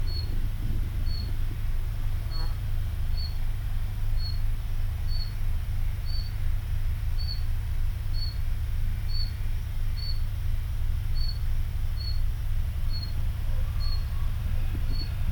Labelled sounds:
Thrush Nightingale (Luscinia luscinia)
- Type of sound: call
- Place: Atessa, Province of Chieti, Abruzzo, Italy
- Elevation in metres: 240
- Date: 2023-08-11 19:40
- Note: Noise reduction applied